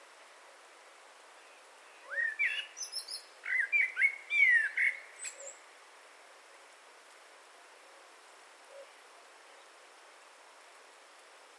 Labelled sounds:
Common Blackbird (Turdus merula)
- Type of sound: song
- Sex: male
- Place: Janowo, Nidzica County, Warminsko-Mazurskie, Poland
- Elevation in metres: 140
- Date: 2012-06-30 19:00